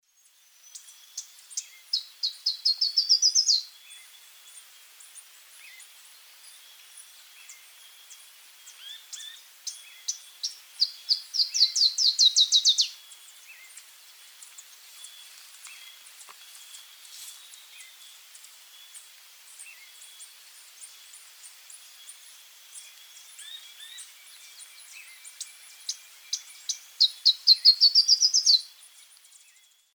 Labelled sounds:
Black-crested Warbler (Myiothlypis nigrocristata)
- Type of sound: song
- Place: Napo: upper Cordillera de los Huacamayos, Ecuador
- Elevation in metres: 2200